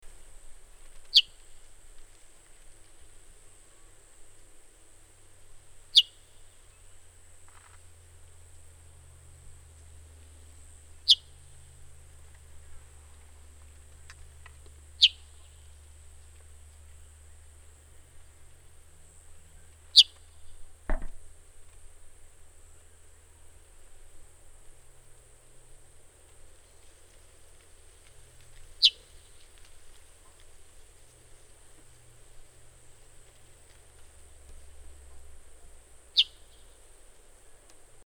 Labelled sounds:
Eastern Meadowlark (Sturnella magna)
- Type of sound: call
- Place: Hotel & Restaurante El Rancho, Santa Cruz de Yojoa, Departamento de Cortés, Honduras
- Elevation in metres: 600
- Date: 2019-07-05 10:59